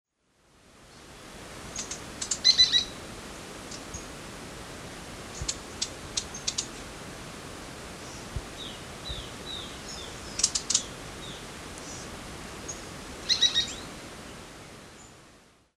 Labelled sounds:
Blackish-headed Spinetail (Synallaxis tithys)
- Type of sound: call
- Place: Guayas: Cerro Blanco, Ecuador
- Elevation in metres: 300
- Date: 1998-11-07 06:30